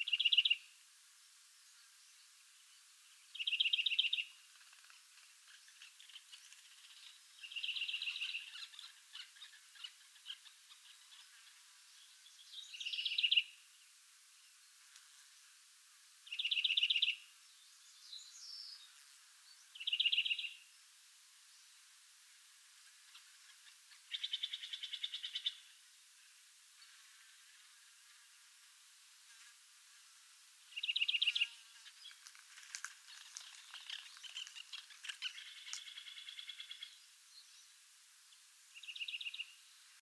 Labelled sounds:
Olive Warbler (Peucedramus taeniatus)